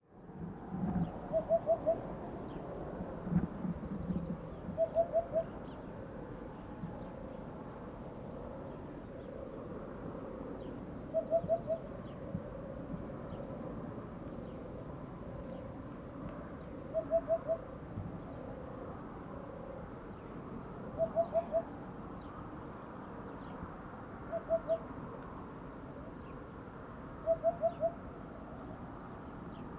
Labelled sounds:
Eurasian Hoopoe (Upupa epops)
- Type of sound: song
- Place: Maxorata (near La Oliva), Las Palmas, Canarias, Spain
- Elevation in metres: 220
- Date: 2016-04-19 08:00